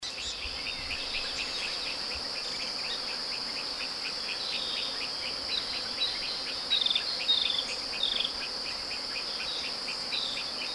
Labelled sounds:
Grey Apalis (Apalis cinerea)
- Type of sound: call, song
- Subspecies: cinerea
- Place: Mount Oku, Bamenda Highlands, Cameroon
- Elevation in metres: 2300
- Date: 2012-04-05